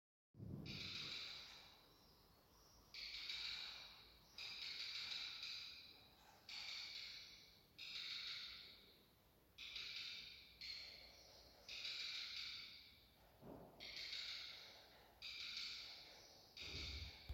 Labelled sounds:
Black Redstart (Phoenicurus ochruros)
- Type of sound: alarm call
- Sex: male
- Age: adult
- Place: Zona industriale (near San Giovanni in Fiore), Provincia di Cosenza, Calabria, Italy
- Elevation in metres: 1100
- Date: 2021-06-12 10:17
- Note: All'interno di spazio chiuso.-